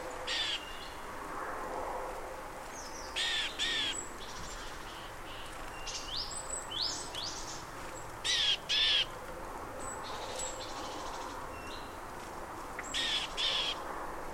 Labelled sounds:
Grey-headed Chickadee (Poecile cinctus)
- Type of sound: alarm call
- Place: Peltovaara, Gällivare, Norrbottens län, Sweden
- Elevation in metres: 480
- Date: 2017-04-04 17:15
- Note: Siberian tit (Poecile cinctus), Great tit (Parus major) and Willow tit (Poecile montanus) clearly seen at short distance from the recorder. Unclear if Poecile montanus made any calls during the recording session